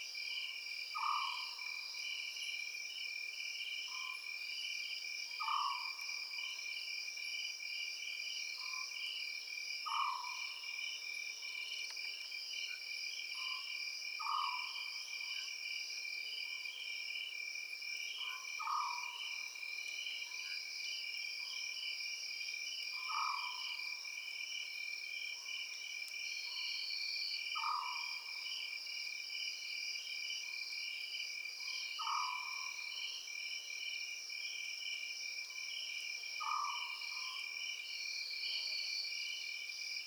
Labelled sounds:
African Scops Owl (Otus senegalensis)
- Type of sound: call